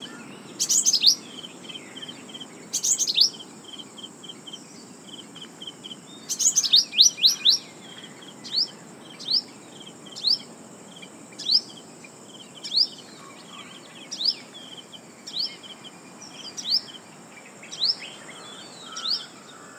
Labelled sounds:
Purple Sunbird (Cinnyris asiaticus)
- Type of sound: call
- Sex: male
- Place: Tangalle, Hambantota, Southern Province, Sri Lanka
- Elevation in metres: 0
- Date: 2015-01-23 07:10